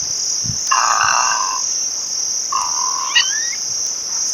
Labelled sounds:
Great Egret (Ardea alba)
- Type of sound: flight call
- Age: adult
- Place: Reserva do Setor Sítio de Recreio Caraíbas-Goiânia, Goiás, Brazil
- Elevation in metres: 750
- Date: 2021-07-10 16:35